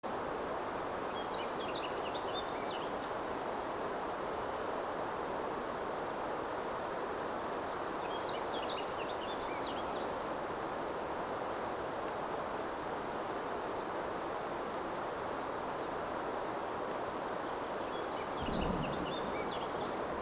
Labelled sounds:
Rustic Bunting (Emberiza rustica)
- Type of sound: song
- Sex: male
- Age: adult
- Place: Momskiy Natsional'nyy Ulus, Sakha Republic, Russian Federation
- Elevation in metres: 420
- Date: 2021-06-17 05:00